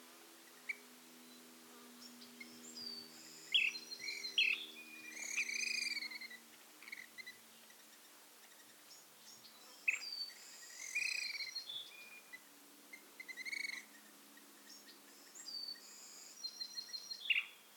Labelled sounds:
Ash-throated Flycatcher (Myiarchus cinerascens)
- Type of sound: call
- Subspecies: cinerascens
- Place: Bill Williams River NWR, Arizona, United States
- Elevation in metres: 150
- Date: 2014-03-20 10:20
- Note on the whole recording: Various calls from a pair of Ash-throated Flycatchers which seemed to be investigating a cavity. A Nutting's Flycatcher calls occasionally in the background when the Ash-throated Flycatchers vocalize excitedly. Natural intervals